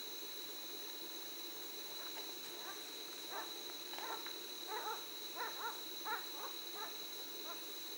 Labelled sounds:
Indian Scops Owl (Otus bakkamoena)
- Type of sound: alarm call, call
- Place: Tansa, Thane, Maharashtra, India
- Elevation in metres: 90
- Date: 2015-03-07 10:00